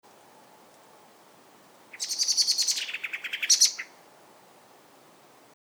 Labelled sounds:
Common Blackbird (Turdus merula)
- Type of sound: call
- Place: Bobingen / Schwettinger -in Bayern, Germany
- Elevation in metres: 516
- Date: 2018-11-09